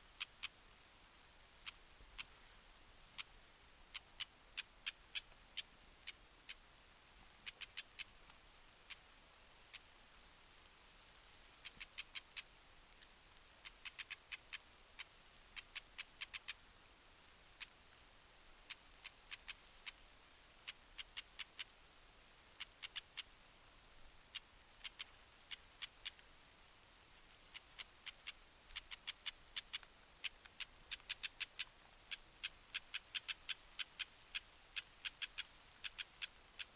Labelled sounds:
Booted Warbler (Iduna caligata)
- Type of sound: call